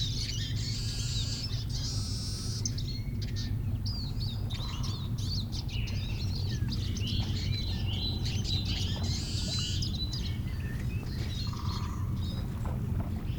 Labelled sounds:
Eurasian Siskin (Spinus spinus)